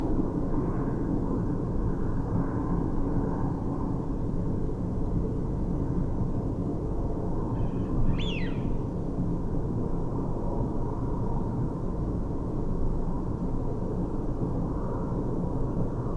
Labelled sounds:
Eurasian Wigeon (Mareca penelope)
- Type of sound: nocturnal flight call
- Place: Pihlajamäki, Helsinki, Uusimaa, Finland
- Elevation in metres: 40
- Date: 2023-04-11 03:33